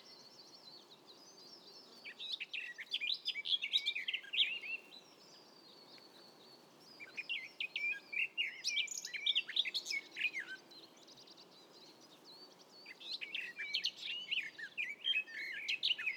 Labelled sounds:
Garden Warbler (Sylvia borin)